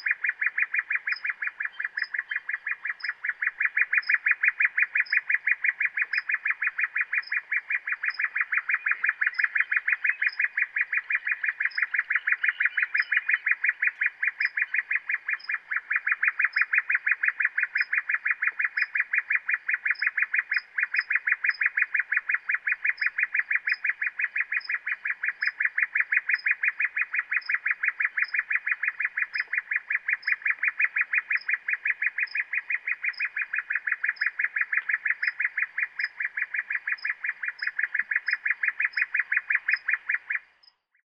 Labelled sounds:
Slender-tailed Nightjar (Caprimulgus clarus)
- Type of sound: song